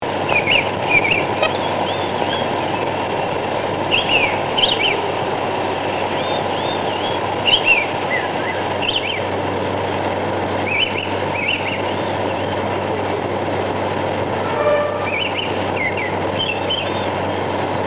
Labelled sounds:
Black-breasted Thrush (Turdus dissimilis)
- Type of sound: call
- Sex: male
- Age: adult
- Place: Tsawlaw (near Rawngtsaw), Myitkyina, Kachin, Myanmar
- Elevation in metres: 750
- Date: 2009-05-12 08:00